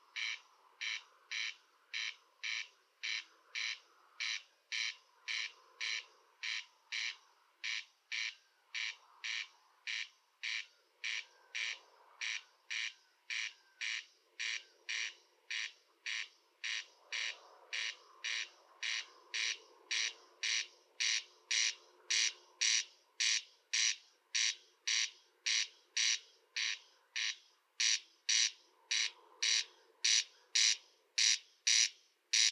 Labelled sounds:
Corn Crake (Crex crex)
- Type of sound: song